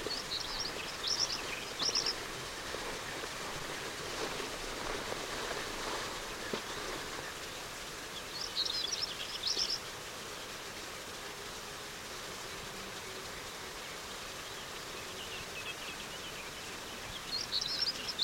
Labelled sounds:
European Stonechat (Saxicola rubicola)
- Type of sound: song